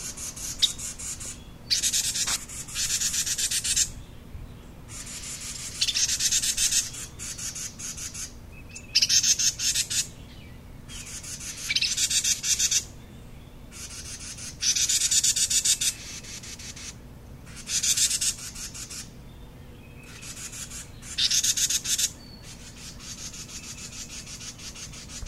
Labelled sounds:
Carolina Wren (Thryothorus ludovicianus)